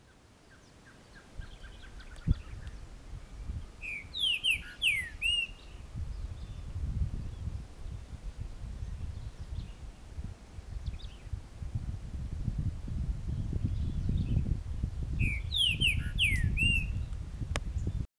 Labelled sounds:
Green-winged Saltator (Saltator similis)
- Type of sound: song
- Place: Riacho dos Machados, Minas Gerais, Brazil
- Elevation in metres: 850
- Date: 2012-10-16 10:00
- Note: This is a different dialect